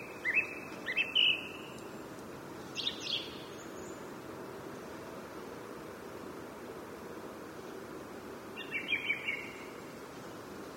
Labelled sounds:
Song Thrush (Turdus philomelos)
- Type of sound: song